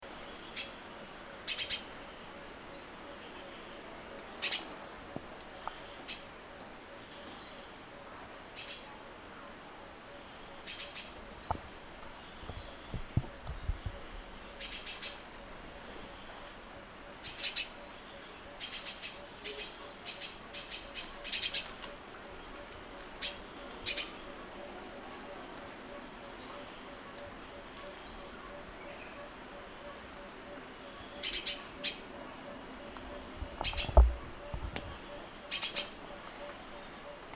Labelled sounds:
Little Spiderhunter (Arachnothera longirostra)
- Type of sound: call
- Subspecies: buettikoferi
- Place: Rainforest Discovery Center, Sepilok, Sabah, Borneo, Malaysia
- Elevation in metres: 40
- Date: 2009-10-14 10:45
- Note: Calling whilst foraging